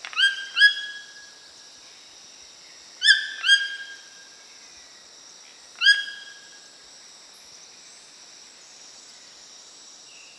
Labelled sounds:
White-throated Toucan (Ramphastos tucanus)
- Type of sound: call